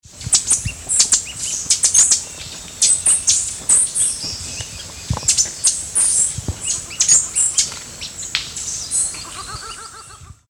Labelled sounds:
Tawny-crested Tanager (Tachyphonus delatrii)
- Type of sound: call, calls
- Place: AM Ecuador Esmeraldas: 23 road km NNW Alto Tambo, 2 km N main road
- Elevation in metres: 250
- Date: 2002-02-15